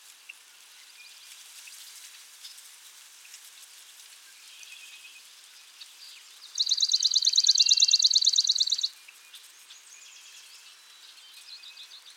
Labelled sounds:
Swamp Sparrow (Melospiza georgiana)
- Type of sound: song